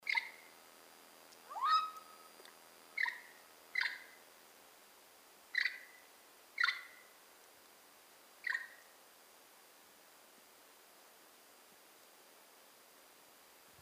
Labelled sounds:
Black-throated Magpie-Jay (Calocitta colliei)
- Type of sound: call
- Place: Palo Injerto, Reserva Monte Mojino, Álamos, Sonora, Mexico
- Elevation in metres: 400
- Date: 2014-12-15 06:54
- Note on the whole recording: calls from a flock, in flight at the end